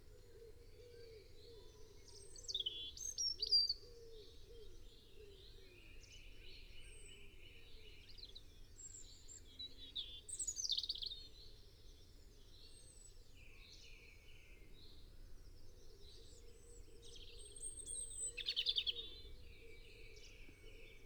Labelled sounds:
European Robin (Erithacus rubecula)
- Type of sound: song
- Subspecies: melophilus
- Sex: male
- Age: adult
- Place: Ryedale District (near Helperthorpe), North Yorkshire, England, United Kingdom
- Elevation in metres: 80
- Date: 2024-03-31 06:23